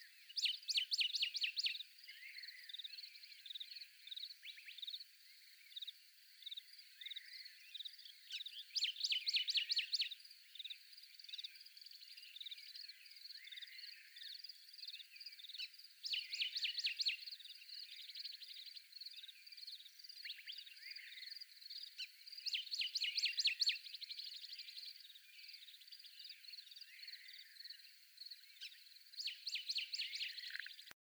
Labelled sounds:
Canyon Towhee (Melozone fusca)
- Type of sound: song